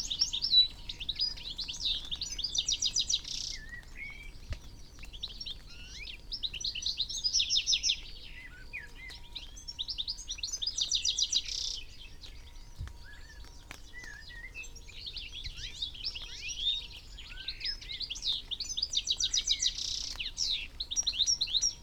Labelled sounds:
European Goldfinch (Carduelis carduelis)